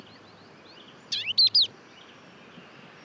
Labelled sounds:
Common Whitethroat (Curruca communis)
- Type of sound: imitation, song
- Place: Ireland (near Courtown), Wexford, County Wexford, Ireland
- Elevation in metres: 10
- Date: 2021-05-26 13:00